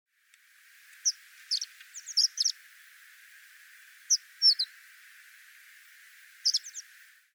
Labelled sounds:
Horned Lark (Eremophila alpestris)
- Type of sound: call
- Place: Revelstoke, Columbia-Shuswap, British Columbia, Canada
- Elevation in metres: 440
- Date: 2017-09-18 10:00
- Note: All my recordings of this species at this date/location are the same bird